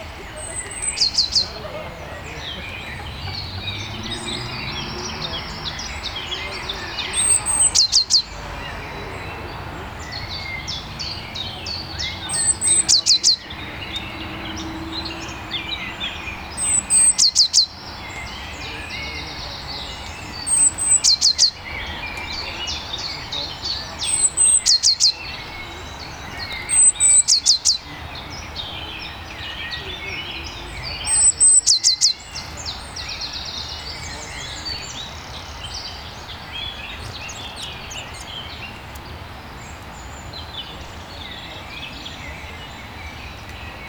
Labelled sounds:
Eurasian Blue Tit (Cyanistes caeruleus)
- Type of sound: song